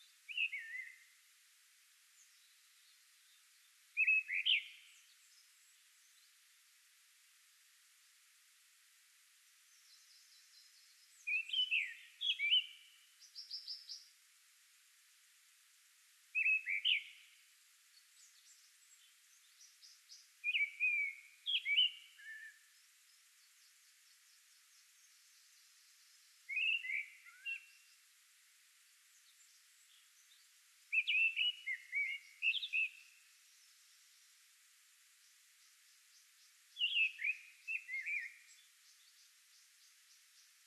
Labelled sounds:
Chinese Thrush (Turdus mupinensis)
- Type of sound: song